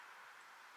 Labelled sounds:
Song Thrush (Turdus philomelos)
- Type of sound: call, flight call, nocturnal flight call
- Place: Sainte-Feyre, Creuse, Nouvelle-Aquitaine, France
- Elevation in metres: 440
- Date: 2020-07-27 05:04